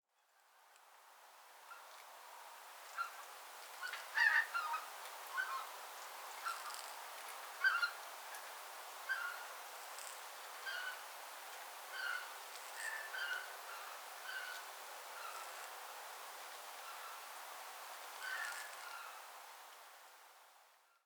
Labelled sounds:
Greater White-fronted Goose (Anser albifrons)
- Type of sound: flight call, nocturnal flight call
- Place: Ida Gerhard, Netherlands
- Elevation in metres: 10
- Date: 2021-09-19 00:27
- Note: first autumnal flock of 2021!